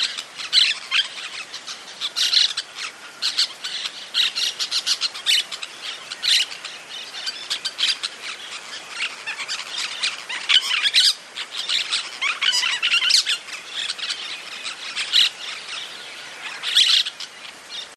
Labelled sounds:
Grey-cheeked Parakeet (Brotogeris pyrrhoptera)